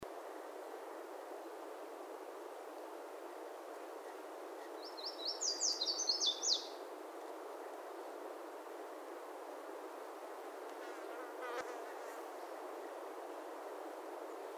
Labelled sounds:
Red-faced Warbler (Cardellina rubrifrons)
- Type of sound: song
- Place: Barfoot Park, Cochise Co., Arizona, United States
- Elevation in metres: 2500
- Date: 2009-05-09 12:30
- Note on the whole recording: Natural song from a bird (same as in XC216783) about 2m up in recently leafed-out oak in pine/douglas fir forest